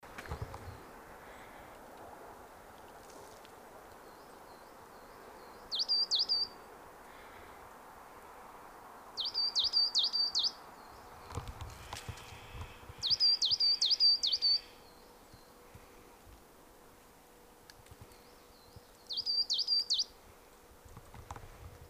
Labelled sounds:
Coal Tit (Periparus ater)
- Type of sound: song
- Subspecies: ater
- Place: above Ochsengarten, Faltegartenköpfl, Stubaier Alpen, Tirol, Austria
- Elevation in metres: 1600
- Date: 2011-02-24 11:43
- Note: probably not the same bird as previous recording; quite abundant species out there; bird seen